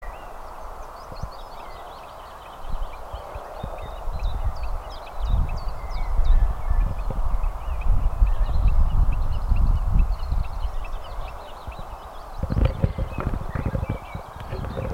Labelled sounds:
Common Snipe (Gallinago gallinago)
- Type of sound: song
- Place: Great Britain (near Burley), Hampshire, England, United Kingdom
- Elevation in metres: 80
- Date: 2021-04-07 09:00